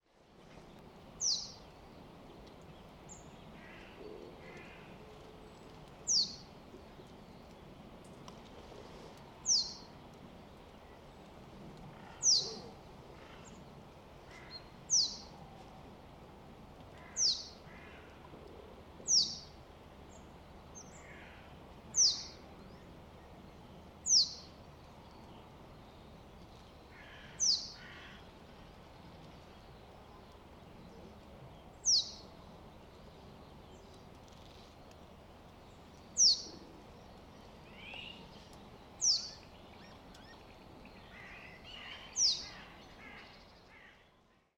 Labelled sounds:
Common Reed Bunting (Emberiza schoeniclus)
- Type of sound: call
- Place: Ottenby, Öland, Sweden
- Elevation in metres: 0
- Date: 2023-03-19 11:00